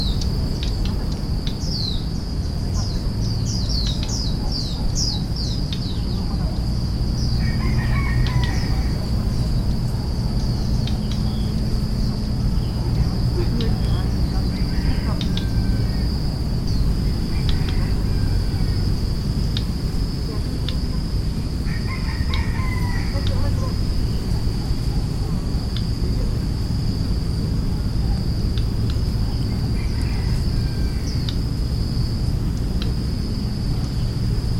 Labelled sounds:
Siberian Blue Robin (Larvivora cyane)
- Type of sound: call
- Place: Hà Nội, Vietnam
- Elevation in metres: 20
- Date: 2016-09-13 01:30
- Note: Female passage migrant